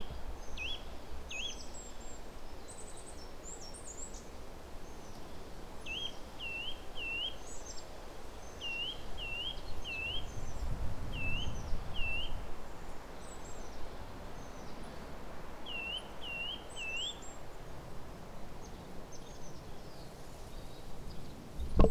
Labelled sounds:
Eurasian Nuthatch (Sitta europaea)
- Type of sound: alarm call, call
- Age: adult
- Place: Lagoa da Estacada, Portugal
- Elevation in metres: 0
- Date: 2023-03-17 11:11